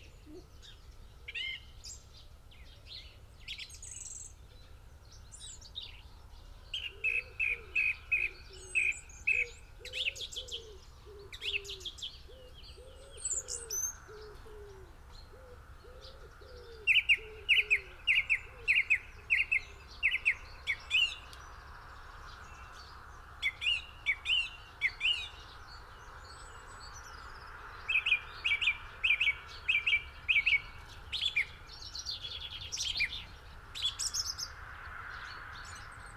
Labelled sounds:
Song Thrush (Turdus philomelos)
- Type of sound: song